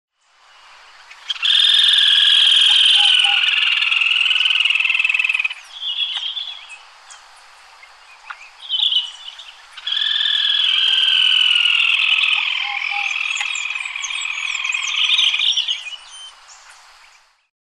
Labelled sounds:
Rusty-flanked Crake (Laterallus levraudi)
- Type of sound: song
- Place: Yacambu NP, Lara, Venezuela
- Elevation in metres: 1300
- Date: 1997-03-08 11:00
- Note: ID certainty 100%. (Archiv. tape 54 side B track 10 seq. A)